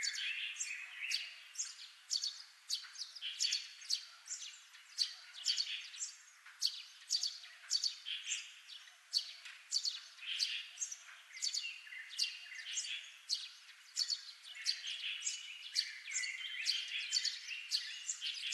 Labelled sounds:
Eurasian Tree Sparrow (Passer montanus)